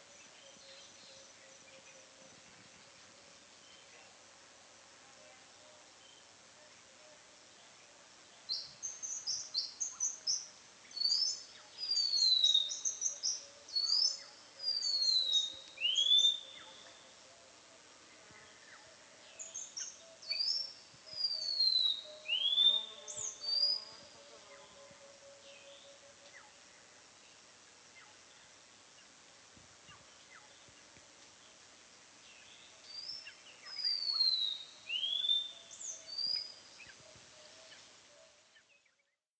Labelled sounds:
Boulder Chat (Pinarornis plumosus)